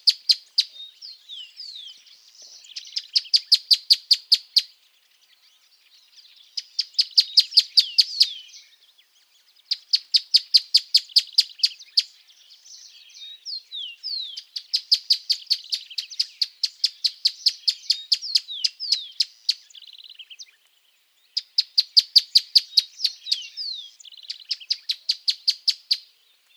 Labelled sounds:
Bolivian Earthcreeper (Tarphonomus harterti)
- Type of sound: song